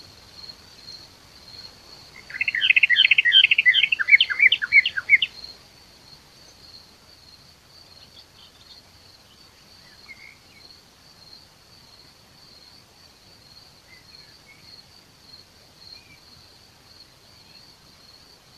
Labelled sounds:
Eastern Orphean Warbler (Curruca crassirostris)
- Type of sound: song